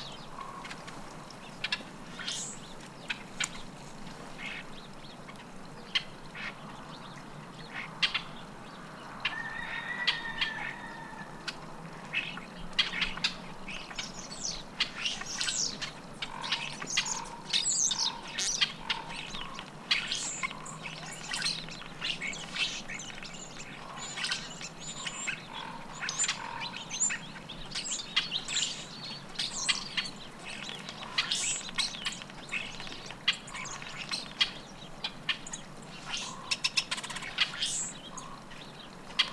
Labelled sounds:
Brewer's Blackbird (Euphagus cyanocephalus)